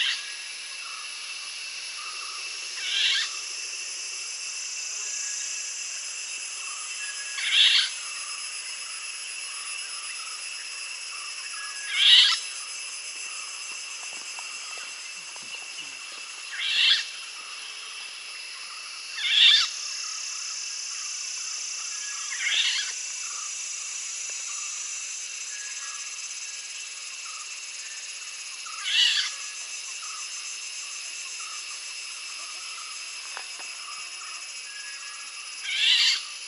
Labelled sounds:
Indian Golden Oriole (Oriolus kundoo)